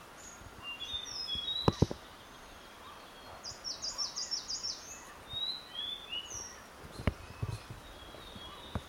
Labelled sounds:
Large Blue Flycatcher (Cyornis magnirostris)
- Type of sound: song
- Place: Between Udayak Pass & Hayuliang, Arunachal Pradesh, India
- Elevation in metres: 950
- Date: 2015-05-02 10:30
- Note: Three birds singing from their territories. In hillside bamboo stand. Variable song